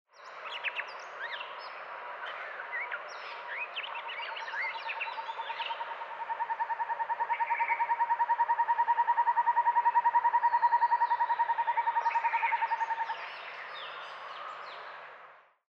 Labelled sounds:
Asian Barred Owlet (Glaucidium cuculoides)